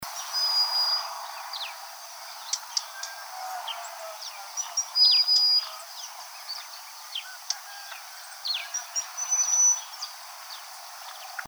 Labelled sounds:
Blue-capped Cordon-bleu (Uraeginthus cyanocephalus)
- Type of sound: call
- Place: Karatu, Manyara, Tanzania
- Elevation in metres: 1500
- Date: 2011-11-13 07:46
- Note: Habitat: garden, fields and pastures